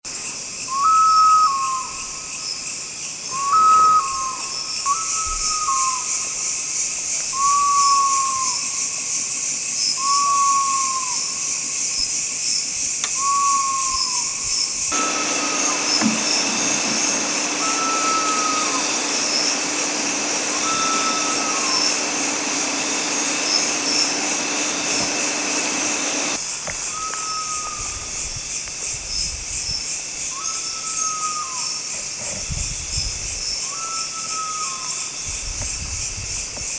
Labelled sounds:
Philippine Eagle-Owl (Bubo philippensis)
- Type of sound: call
- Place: Tadao, Ilocos Norte Province, Luzon, Philippines
- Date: 2009-01-03
- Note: Bird calling in forest at night